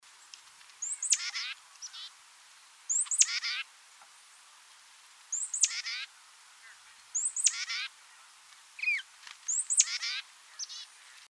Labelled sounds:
Tufted Titmouse (Baeolophus bicolor)
- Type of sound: call
- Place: Michigan, Kensington Metropark, United States
- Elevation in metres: 280
- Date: 2016-02-14 15:00
- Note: Bird calling to be hand feed. Editing: High-pass filter, cutoff frequency 1kHz, some amplification. Equipment: Olympus WS-822 digital recorder with Audio-technica ATR 6550 shotgun